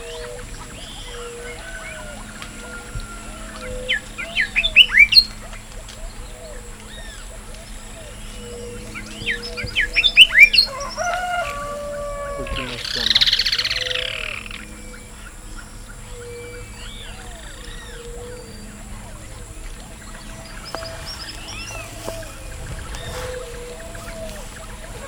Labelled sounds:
Olivaceous Saltator (Saltator olivascens)
- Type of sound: song